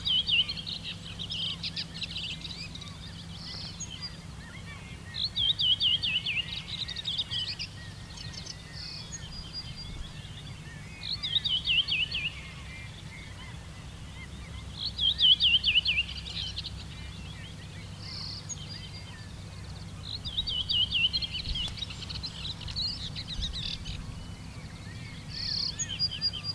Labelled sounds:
Redwing (Turdus iliacus)
- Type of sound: song